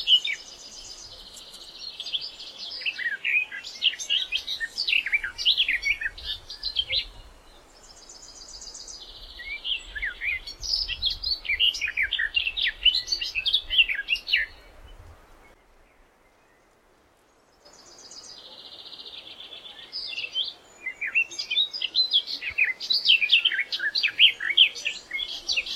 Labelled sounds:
Garden Warbler (Sylvia borin)
- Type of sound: song